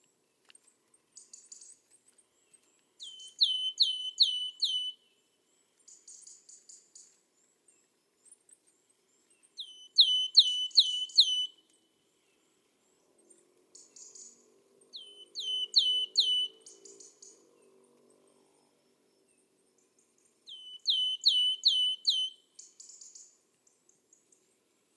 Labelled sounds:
Willow Tit (Poecile montanus)
- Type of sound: song